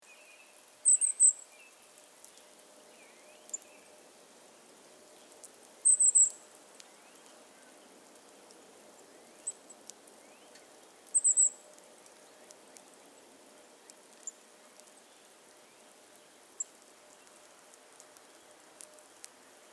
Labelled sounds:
Golden-crowned Kinglet (Regulus satrapa)
- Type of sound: call
- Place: Powderhorn Park, Minneapolis, Hennepin, Minnesota, United States
- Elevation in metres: 260
- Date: 2013-04-14 07:24
- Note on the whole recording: A bird foraging in juniper trees in an urban park amid lightly-falling snow. Nearby kinglets also audible in the background. Recorded with Olympus LS-10S from 2-4m. Some noise from snow hitting the microphone and passing traffic. Low frequencies attenuated slightly below about 5kHz